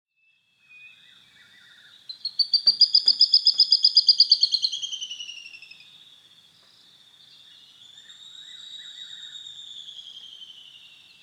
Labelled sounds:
Water Thick-knee (Burhinus vermiculatus)
- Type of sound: song
- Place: Manyeleti Game Reserve, South Africa
- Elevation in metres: 360
- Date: 2023-08-30 22:30